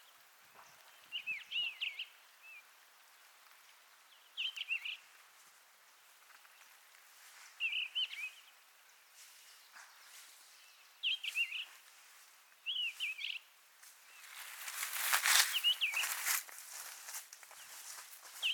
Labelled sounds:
Eastern Bluebird (Sialia sialis)
- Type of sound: song